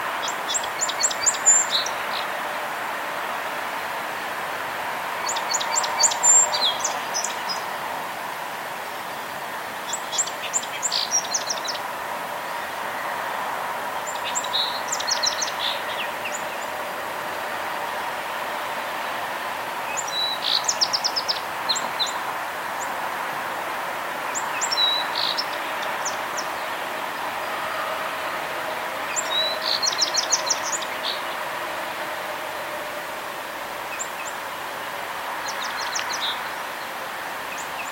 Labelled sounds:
Song Sparrow (Melospiza melodia)
- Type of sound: song
- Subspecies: melodia
- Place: Yard, Croton, New York, United States
- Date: 2014-03-29 09:00